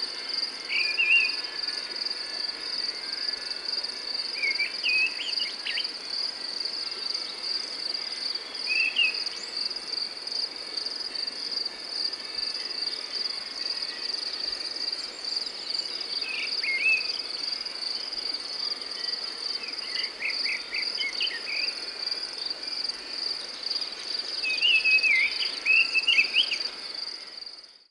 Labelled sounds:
Mistle Thrush (Turdus viscivorus)
- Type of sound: song